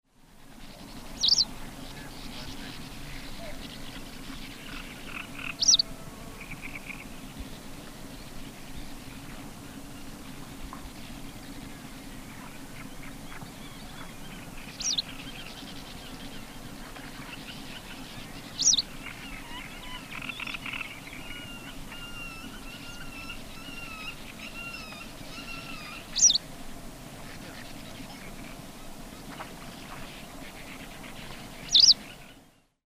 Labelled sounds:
White Wagtail (Motacilla alba)
- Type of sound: call
- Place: Kowalowy Gród, Podlaskie Voivodeship, Poland
- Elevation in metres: 150
- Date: 2017-05-14 16:00